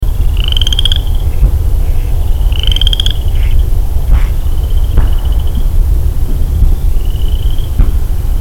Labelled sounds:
Mallard (Anas platyrhynchos)
- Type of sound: call
- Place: Wood Buffalo (near Fort McMurray), Division No. 16, Alberta, Canada
- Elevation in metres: 260
- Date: 2013-06-11 22:00